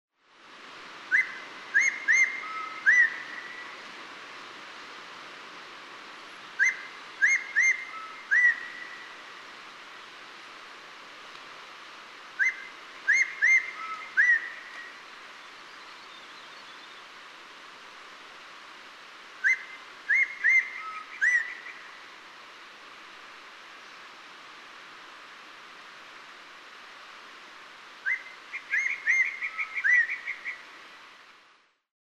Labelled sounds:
Giant Laughingthrush (Ianthocincla maxima)
- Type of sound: song
- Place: Bei Zha Forest Reserve, Nangqian, Qinghai, China
- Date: 2019-07-14 16:30